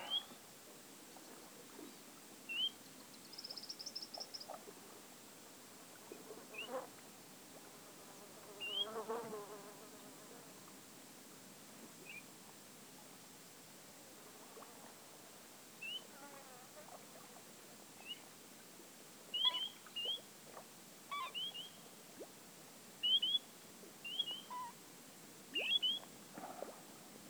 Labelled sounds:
Grey-tailed Tattler (Tringa brevipes)